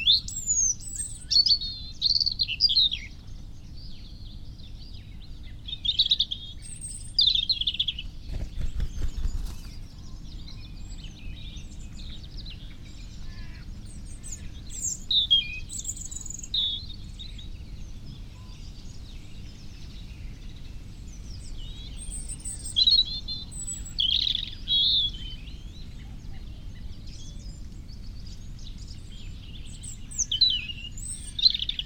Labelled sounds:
European Robin (Erithacus rubecula)
- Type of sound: song